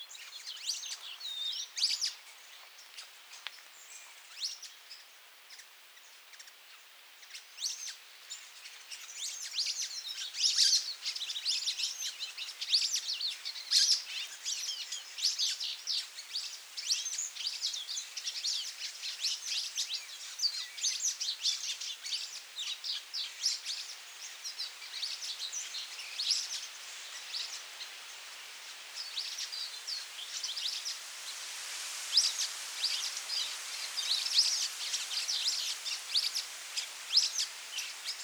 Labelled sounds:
Sulphur-bellied Flycatcher (Myiodynastes luteiventris)